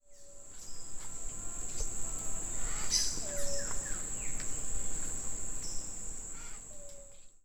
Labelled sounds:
Little Cuckoo (Coccycua minuta)
- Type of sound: call
- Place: Reserva Natural Playa Guio, San José del Guaviare, Guaviare, Colombia
- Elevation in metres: 180
- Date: 2013-07-02 13:01
- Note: ID accurancy: 100%. Habitat: Second growth lowland forest. Code: 1095. TASCAM DR 100 MKII with internal mic